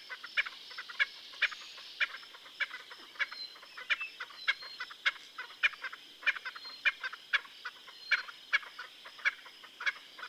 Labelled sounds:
Hildebrandt's Spurfowl (Pternistis hildebrandti)
- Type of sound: call